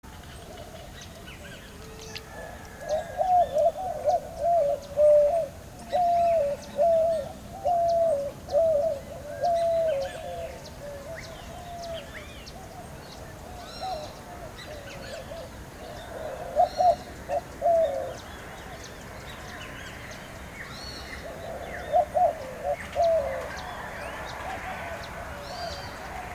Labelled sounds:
White-winged Dove (Zenaida asiatica)
- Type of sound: song
- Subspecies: australis
- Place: Chomes, Puntarenas, Costa Rica
- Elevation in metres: 0
- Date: 2017-01-24 08:00